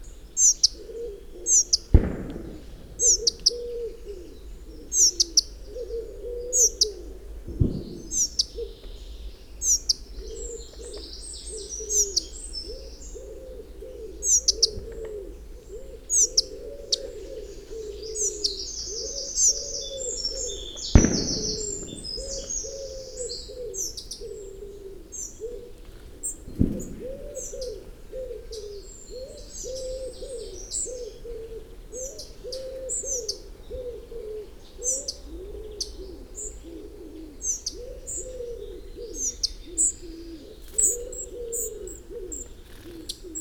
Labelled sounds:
Spotted Flycatcher (Muscicapa striata)
- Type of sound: call